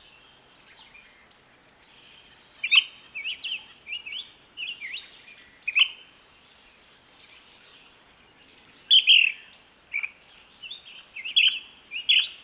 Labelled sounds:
Ash-throated Flycatcher (Myiarchus cinerascens)
- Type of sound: call